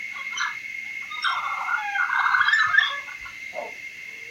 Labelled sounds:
Northern Mealy Amazon (Amazona guatemalae)
- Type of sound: call
- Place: Naranjito, Provincia de Puntarenas, Costa Rica
- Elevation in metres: 400
- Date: 2019-02-21 17:30
- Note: This audio recording taken from video of 2 Mealy Parrots feeding in a tree